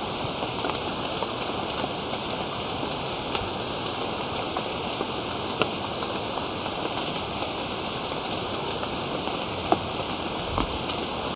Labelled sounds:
Andean Laniisoma (Laniisoma buckleyi)
- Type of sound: song